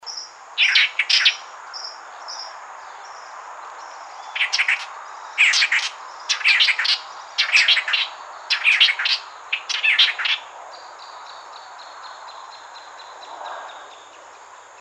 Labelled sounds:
Stripe-backed Wren (Campylorhynchus nuchalis)
- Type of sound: song?
- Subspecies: nuchalis
- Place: 20km south of Calabozo, Guárico, Venezuela
- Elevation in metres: 100
- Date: 2005-10-15 15:00
- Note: Just one bird